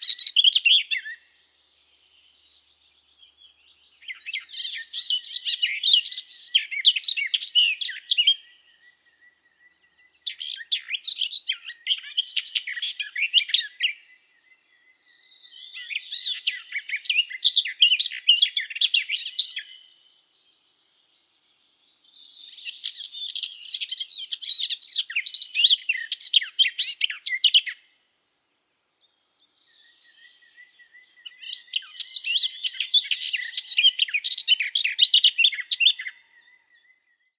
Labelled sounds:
Garden Warbler (Sylvia borin)
- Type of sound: song